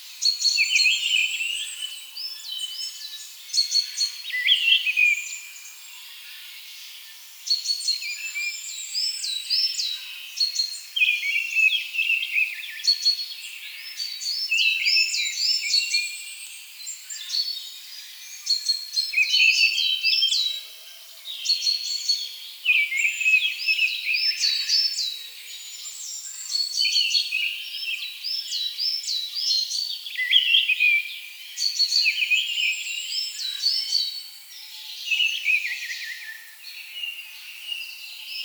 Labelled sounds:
Mistle Thrush (Turdus viscivorus)
- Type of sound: song